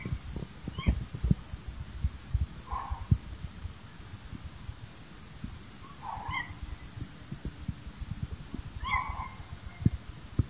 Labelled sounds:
Tawny Owl (Strix aluco)
- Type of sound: alarm call
- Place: Über Den Höfen street, Göttingen, Niedersachsen, Germany
- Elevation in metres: 180
- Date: 2017-09-29 22:00
- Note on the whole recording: One individual calling from thick vegeation near a garden. There is a large forest close , aprox 500 meters. Some editing Recording distance probably 15 meters. I didn't use microphone. I assume that this is its alarm call, because I'm not familiarized with this and the other europeans birds, just learning with each bird that I have seen and heard about the exciting birds of this new continent for me